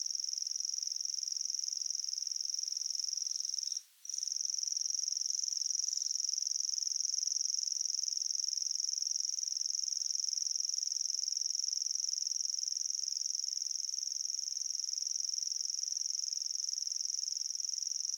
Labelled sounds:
Common Grasshopper Warbler (Locustella naevia)
- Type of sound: song